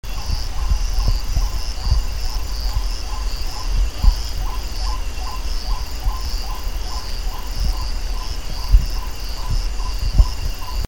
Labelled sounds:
Spot-winged Wood Quail (Odontophorus capueira)
- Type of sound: call
- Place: PROCOSARA, PN San Rafael, Paraguay
- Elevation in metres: 300
- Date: 2007-03-23
- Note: distant calling at dusk going to roost